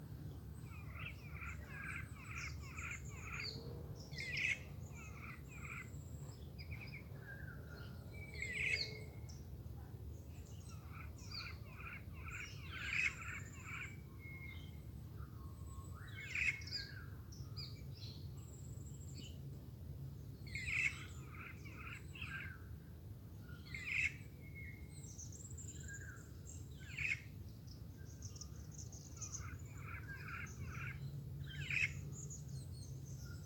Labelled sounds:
Black-faced Cuckooshrike (Coracina novaehollandiae)
- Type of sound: call
- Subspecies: novaehollandiae
- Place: Chermside Hills Reserve (near Chermside West), Brisbane City, Queensland, Australia
- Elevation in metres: 40
- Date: 2020-04-24 07:48
- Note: single adult bird calling and wing fluttering; calling bird was one of a group of three birds together in the same tree; appeared to be a pair of adults and one immature